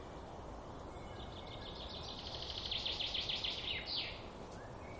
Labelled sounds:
Common Chaffinch (Fringilla coelebs)
- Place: Region Hannover (near Uetze), Niedersachsen, Germany
- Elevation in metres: 70
- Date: 2021-05-21 19:30
- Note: Tascam DR-05X – recording not modified. Recorded in dense forest